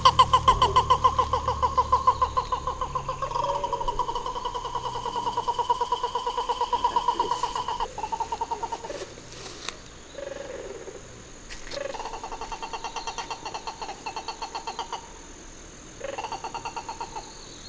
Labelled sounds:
Great Blue Turaco (Corythaeola cristata)
- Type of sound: call
- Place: Kibale National Park, Western Region, Uganda
- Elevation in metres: 1300
- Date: 2020-03-10 17:00